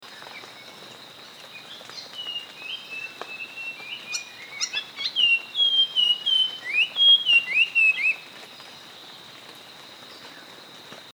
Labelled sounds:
Streak-breasted Fantail (Rhipidura dedemi)
- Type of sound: song
- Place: Seram: Trans Seram Highway, top of pass, Indonesia
- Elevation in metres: 1200
- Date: 2012-08-25 15:30